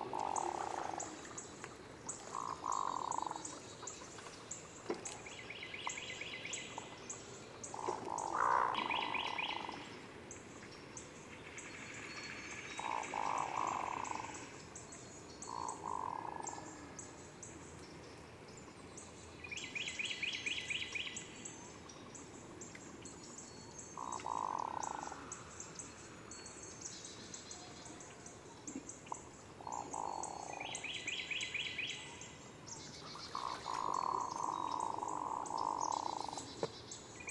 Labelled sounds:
Hooded Merganser (Lophodytes cucullatus)
- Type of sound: call